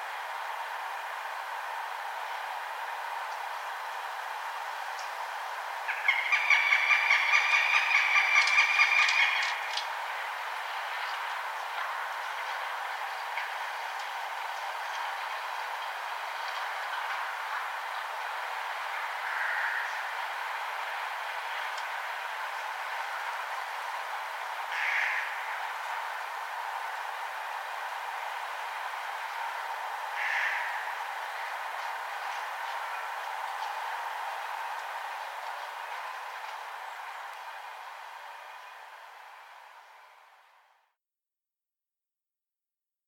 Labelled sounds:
Eurasian Jay (Garrulus glandarius)